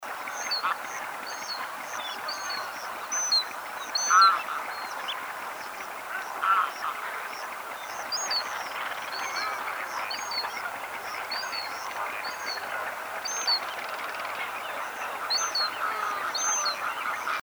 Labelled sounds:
Western Marsh Harrier (Circus aeruginosus)
- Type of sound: call
- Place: Makhana, Kutch, Gujarat, India
- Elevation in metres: 130
- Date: 2015-01-18 16:59
- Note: At least 40 Western Marsh Harriers came into the area around the lake to roost, some of them calling occasionally